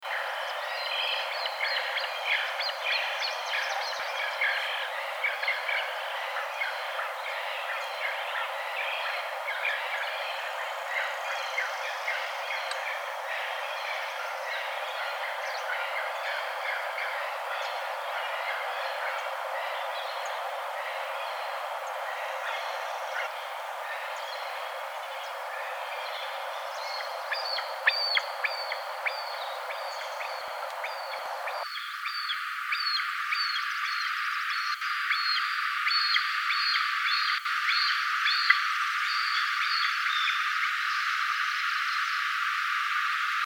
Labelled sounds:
Verreaux's Monal-Partridge (Tetraophasis obscurus)
- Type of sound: call, flight call
- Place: below Mengbi Pass, Maerkang-Balangshan highway, Sichuan, China
- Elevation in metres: 3500
- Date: 2012-06-01 08:30
- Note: Calls from the ground and in flight - flew past us over the road and down into the valley